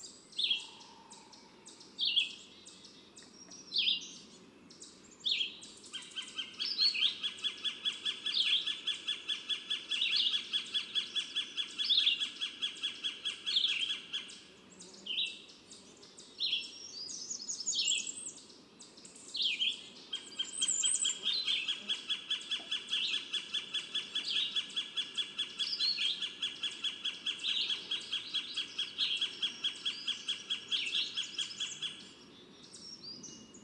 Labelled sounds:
Bay-breasted Warbler (Setophaga castanea)
- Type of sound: song